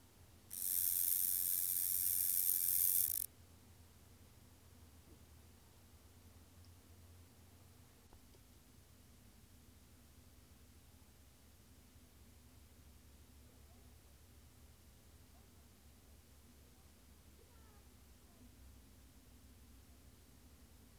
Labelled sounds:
Roesel’s Bush-cricket (Roeseliana roeselii)
- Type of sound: calling song
- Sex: male
- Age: adult
- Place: Hornbostel along Aller, Germany
- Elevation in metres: 30
- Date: 1993-08-31
- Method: studio recording
- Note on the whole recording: m,macropteer, roep in kooitje onder lamp, 21°C, setting:6,5